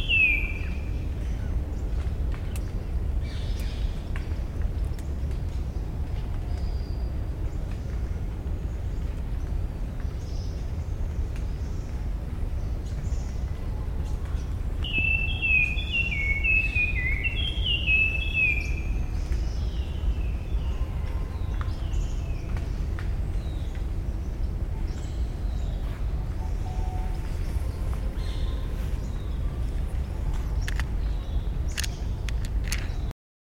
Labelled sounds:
Puff-throated Babbler (Pellorneum ruficeps)
- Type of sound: call